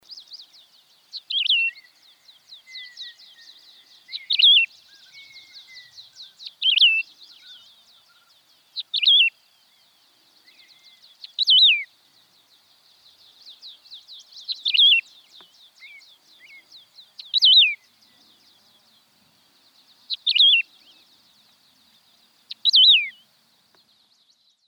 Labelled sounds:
Wedge-tailed Grass Finch (Emberizoides herbicola)
- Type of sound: call, song
- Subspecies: herbicola
- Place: Parque Nacional Serra da Canastra, São Roque de Minas, MG, Brazil
- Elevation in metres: 1350
- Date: 2002-10-30 05:56
- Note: Grassland with scattered bushes